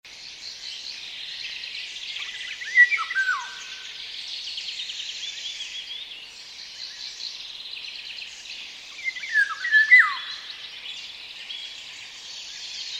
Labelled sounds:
Eurasian Golden Oriole (Oriolus oriolus)
- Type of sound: song
- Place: Ottenby, Öland, Sweden
- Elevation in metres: 10
- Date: 2019-06-01 07:02